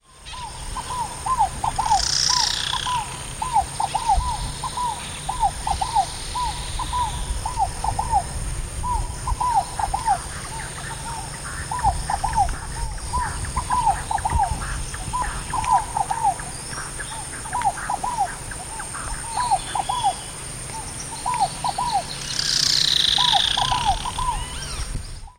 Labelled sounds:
Yellow-chinned Spinetail (Certhiaxis cinnamomeus)
- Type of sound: song
- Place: Llanos - Hato El Frio, Venezuela
- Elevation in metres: 90
- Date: 2010-04-22 00:00